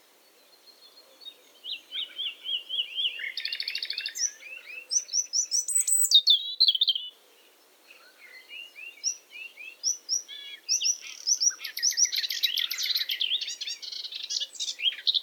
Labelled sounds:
Melodious Warbler (Hippolais polyglotta)
- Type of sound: song